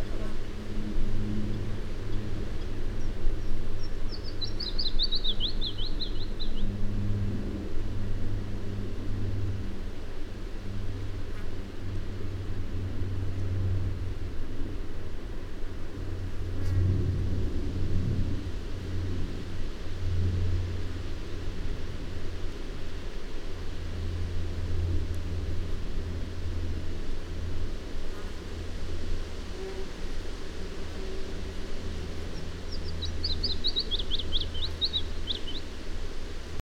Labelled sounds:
Common Chiffchaff (Phylloscopus collybita)
- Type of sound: song